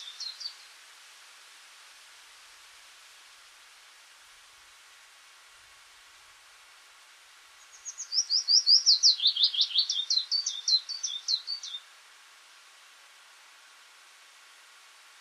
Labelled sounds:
Willow Warbler (Phylloscopus trochilus)
- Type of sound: song